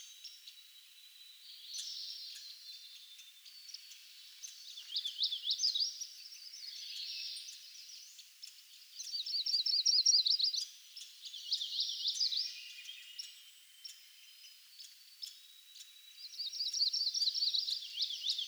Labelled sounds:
Magnolia Warbler (Setophaga magnolia)
- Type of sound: song